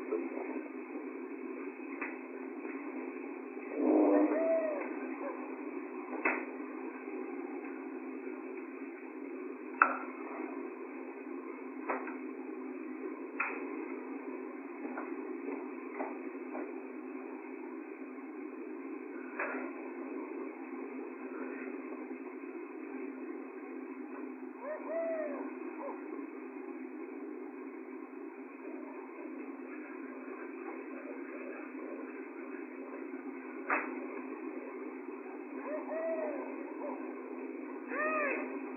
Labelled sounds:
Eurasian Collared Dove (Streptopelia decaocto)